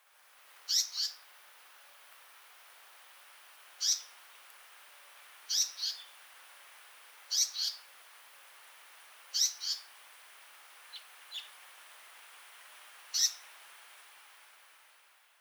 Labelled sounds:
Red-bellied Paradise Flycatcher (Terpsiphone rufiventer)
- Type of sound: call
- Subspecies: rufiventer
- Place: Forêt de Tendouck, Bignona, Casamance, Senegal
- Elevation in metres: 20
- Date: 2019-01-18 11:30